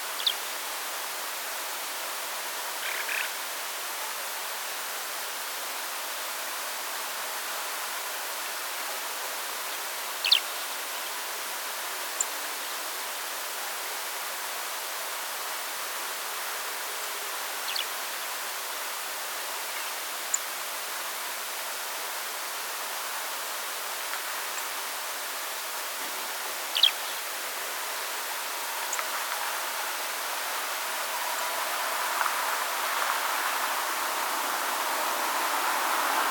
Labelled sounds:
Eurasian Skylark (Alauda arvensis)
- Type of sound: nocturnal flight call